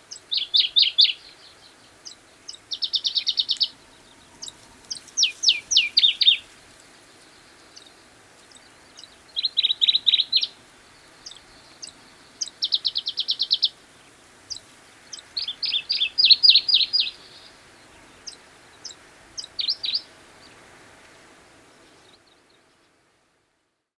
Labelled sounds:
Dusky Warbler (Phylloscopus fuscatus)
- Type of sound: song